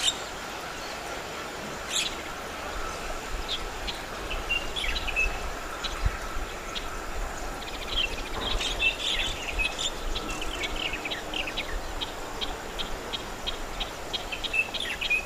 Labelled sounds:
Slaty-breasted Rail (Lewinia striata)
- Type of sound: song